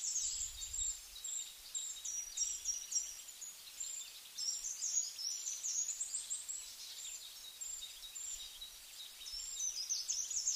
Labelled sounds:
Short-toed Treecreeper (Certhia brachydactyla)